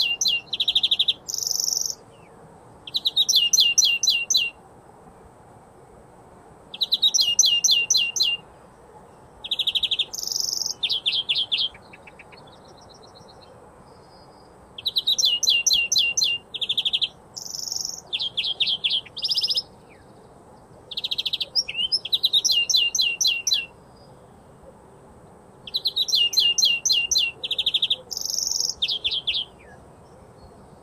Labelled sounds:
European Greenfinch (Chloris chloris)
- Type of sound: song